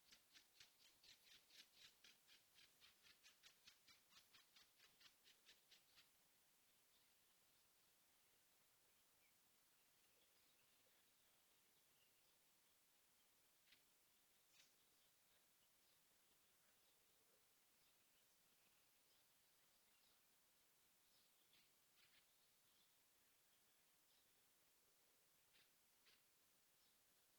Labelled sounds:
Eurasian Reed Warbler (Acrocephalus scirpaceus)
- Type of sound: song